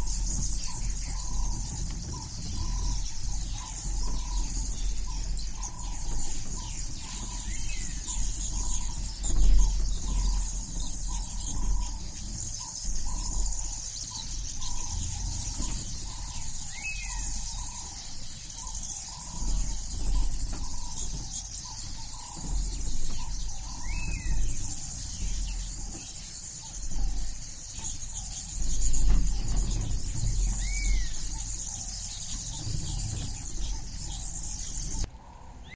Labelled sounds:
African Harrier-Hawk (Polyboroides typus)
- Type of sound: call